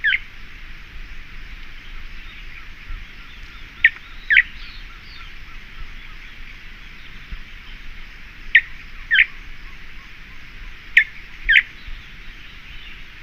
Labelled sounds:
Southern White-fringed Antwren (Formicivora grisea)
- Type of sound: song